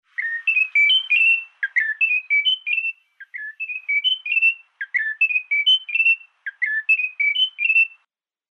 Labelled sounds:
Munchique Wood Wren (Henicorhina negreti)
- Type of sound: song
- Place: Alrededores de El Planchon (PNN Munchique), Charguayaco, Vereda La Romelia, Mpio El Tambo, Cauca, Colombia
- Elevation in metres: 2395
- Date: 2000-09-28